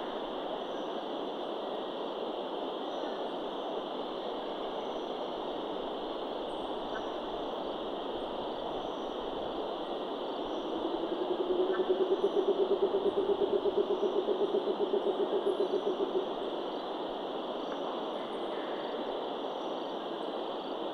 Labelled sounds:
Usambara Eagle-Owl (Bubo vosseleri)
- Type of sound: song